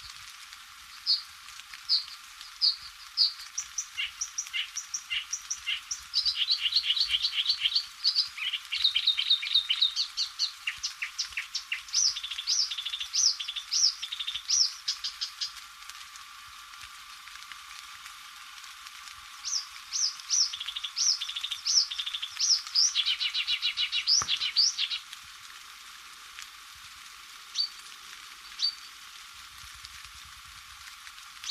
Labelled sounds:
Marsh Warbler (Acrocephalus palustris)
- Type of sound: song